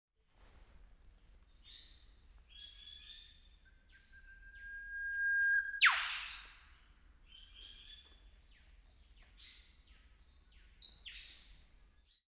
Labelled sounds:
Eastern Whipbird (Psophodes olivaceus)
- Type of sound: song
- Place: Werrikimbe National Park, Australia
- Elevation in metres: 1100
- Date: 2019-07-27 08:30